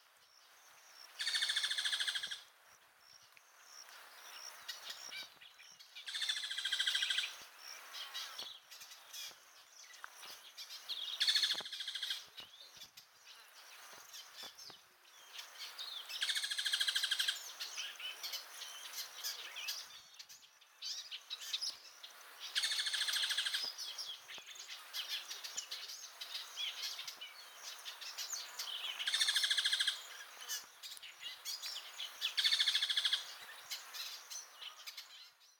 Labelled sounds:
Woodland Kingfisher (Halcyon senegalensis)
- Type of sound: call
- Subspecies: senegalensis
- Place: Djoudj NP (Gainthe et Khar), Saint-Louis, Senegal
- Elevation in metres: 10
- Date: 2019-11-02 13:30